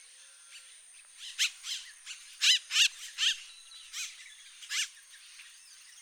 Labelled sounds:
Great-tailed Grackle (Quiscalus mexicanus)
- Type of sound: call
- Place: Benito Juarez Park (near San Pedro Huamelula), San Pedro Huamelula, Oaxaca, Mexico
- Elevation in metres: 80
- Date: 2013-07-31 15:15